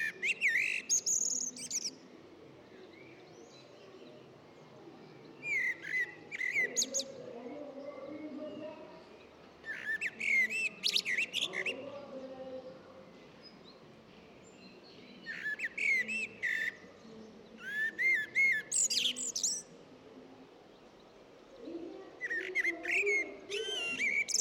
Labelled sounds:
Common Blackbird (Turdus merula)
- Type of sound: song